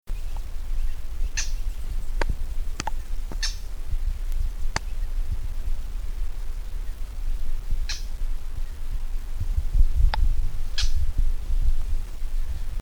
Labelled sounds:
Rufous-necked Foliage-gleaner (Syndactyla ruficollis)
- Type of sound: call
- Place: Macará-Sosoranga, Loja, Ecuador
- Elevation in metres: 1000
- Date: 2003-10-10 8:00